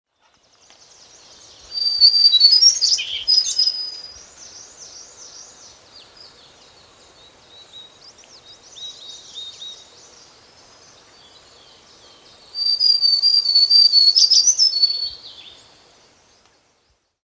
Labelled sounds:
Himalayan Shortwing (Brachypteryx cruralis)
- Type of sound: song
- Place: Sengor, Bhutan
- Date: 1997-04-18